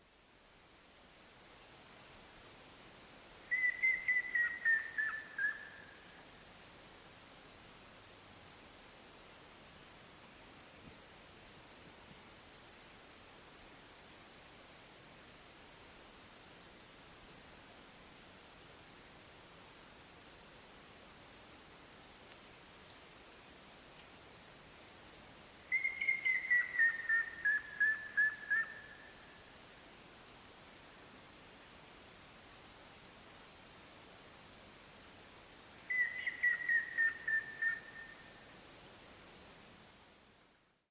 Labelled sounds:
Grey-headed Woodpecker (Picus canus)
- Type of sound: call
- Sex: male
- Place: Meeri, Nõo Parish, Tartu maakond, Estonia
- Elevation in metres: 50
- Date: 2017-02-12 10:00